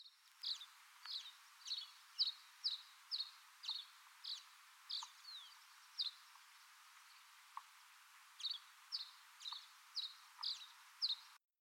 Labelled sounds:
Black-hooded Sierra Finch (Phrygilus atriceps)
- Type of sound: song
- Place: Putre, XV Region, Chile
- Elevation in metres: 3500
- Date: 2016-10-28 07:30